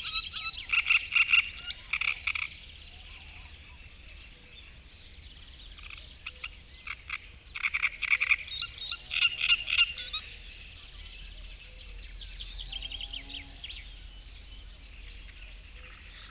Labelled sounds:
Marsh Frog (Pelophylax ridibundus)
- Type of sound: advertisement call